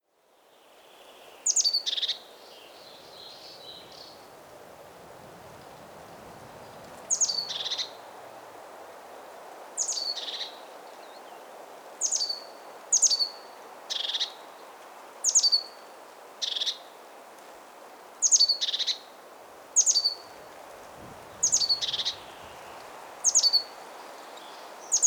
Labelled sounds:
African Blue Tit (Cyanistes teneriffae)
- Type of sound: alarm call
- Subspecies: ultramarinus
- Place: Forêt du Remel, Menzel Jemil, Gouvernorat de Bizerte, Tunisia
- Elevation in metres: 40
- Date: 2015-05-11 16:30